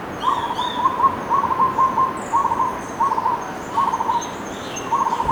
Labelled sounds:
Zebra Dove (Geopelia striata)
- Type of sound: song
- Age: adult
- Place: La Passe, La Digue, Seychelles
- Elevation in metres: 20
- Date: 2022-02-20 15:00